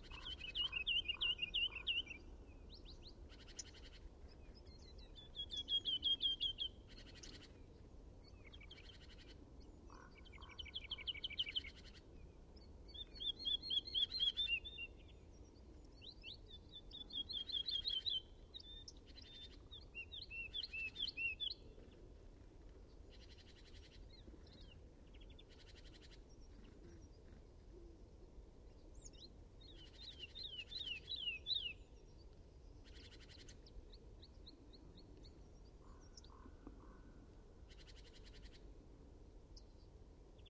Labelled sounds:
Woodlark (Lullula arborea)
- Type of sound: song